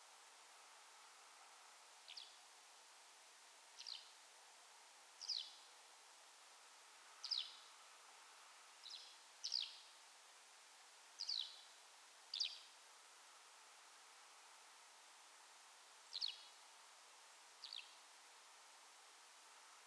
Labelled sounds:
Eurasian Skylark (Alauda arvensis)
- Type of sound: nocturnal flight call
- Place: Osona (near Prats de Lluçanès), Barcelona, Catalunya, Spain
- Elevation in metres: 700
- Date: 2021-10-14 04:29